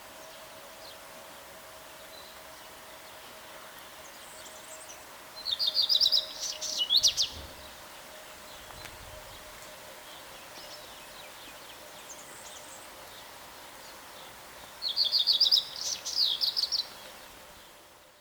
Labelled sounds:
Common Redstart (Phoenicurus phoenicurus)
- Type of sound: song